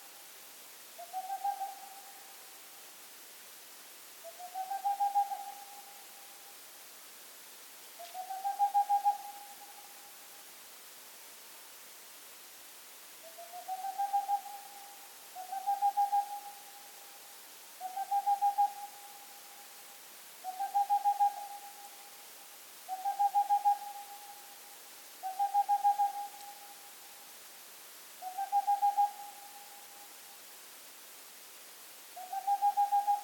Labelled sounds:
Boreal Owl (Aegolius funereus)
- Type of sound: song